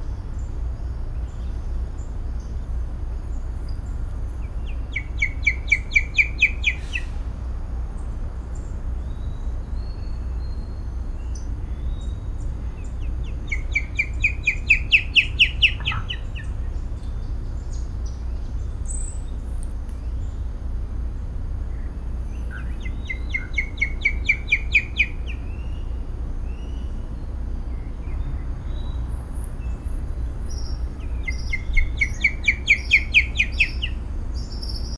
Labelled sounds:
Western Osprey (Pandion haliaetus)
- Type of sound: song